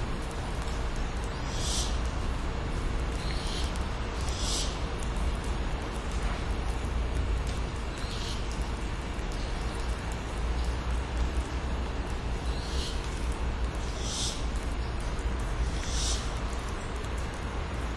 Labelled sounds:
American Barn Owl (Tyto furcata)
- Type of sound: call